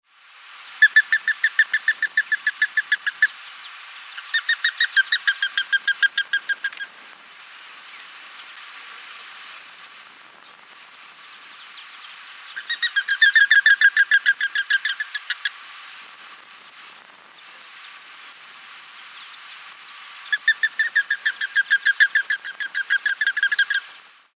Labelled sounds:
Plumbeous Ibis (Theristicus caerulescens)
- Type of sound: song
- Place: Reserva El Bagual, Formosa, Argentina